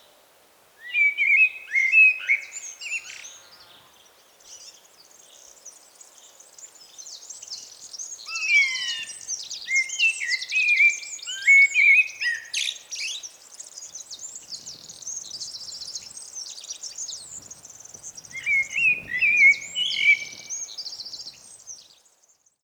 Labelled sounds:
Common Blackbird (Turdus merula)
- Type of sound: song